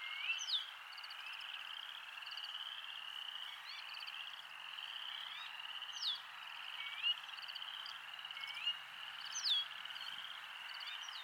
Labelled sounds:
Sora (Porzana carolina)
- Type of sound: song